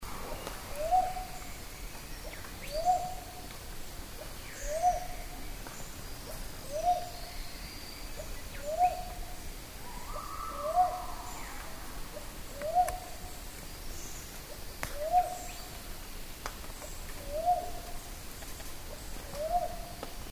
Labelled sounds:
Sultan's Cuckoo-Dove (Macropygia doreya)
- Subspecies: albicapilla
- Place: Sulawesi, Lore Lindu, Danau Tambing, Indonesia
- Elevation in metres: 1700
- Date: 2011-08-11 07:00
- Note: This taxon now sometimes treated as M. albicapilla Sulawesi Cuckoo-dove